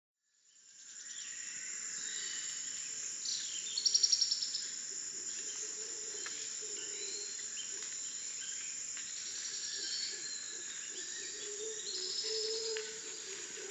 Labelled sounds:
Blue-crowned Manakin (Lepidothrix coronata)
- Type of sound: call
- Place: Plantation trail, Panama
- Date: 2015-02-21 6:30